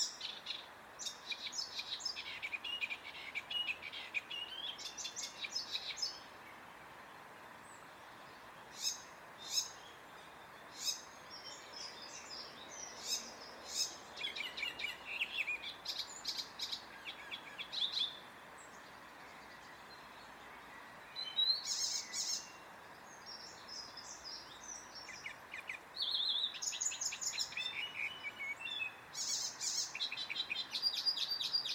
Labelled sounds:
Icterine Warbler (Hippolais icterina)
- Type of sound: song